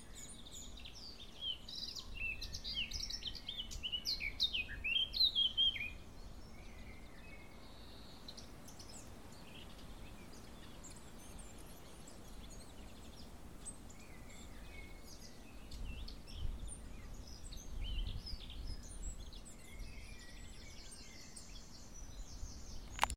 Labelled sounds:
Eurasian Blackcap (Sylvia atricapilla)
- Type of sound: song